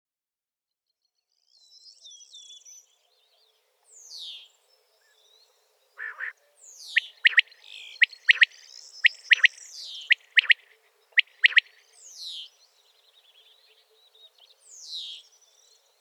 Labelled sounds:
Common Quail (Coturnix coturnix)
- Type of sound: song
- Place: Monfragüe, Extremadura, Spain
- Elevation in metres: 280
- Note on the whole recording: from:"Extremadura", 2011, Rombout de Wijs